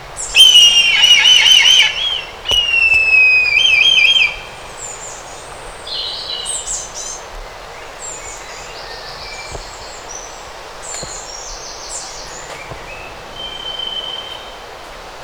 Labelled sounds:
Red Kite (Milvus milvus)
- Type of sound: call